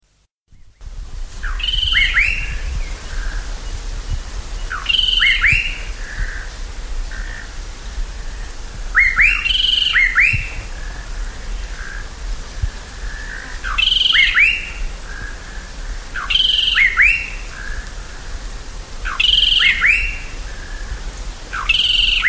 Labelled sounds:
Fülleborn's Boubou (Laniarius fuelleborni)
- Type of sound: call
- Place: Ndundulu, Udzungwa Mts, Iringa Region, Tanzania
- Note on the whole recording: Call note type4, two-birds, repeated twice